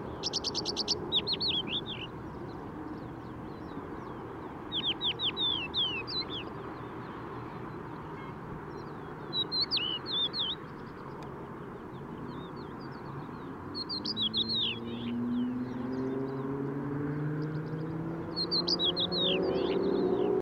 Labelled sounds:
Rufous-capped Lark (Calandrella eremica)
- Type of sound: song